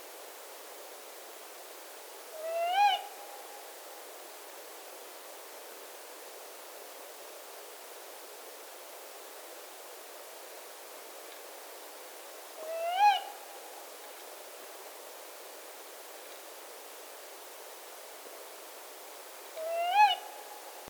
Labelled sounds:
Boreal Owl (Aegolius funereus)
- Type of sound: alarm call